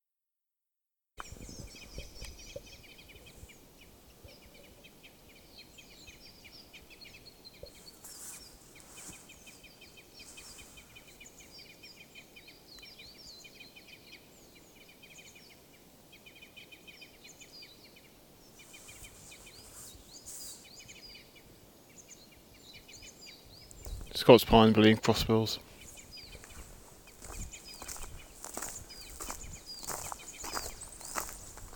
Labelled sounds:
Red Crossbill (Loxia curvirostra)
- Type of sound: call
- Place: Great Britain (near Brodie), Moray, Scotland, United Kingdom
- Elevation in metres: 20
- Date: 2020-02-13 10:00
- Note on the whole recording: Group of crossbills in Scots Pine plantation. Query Parrot or Common Crossbill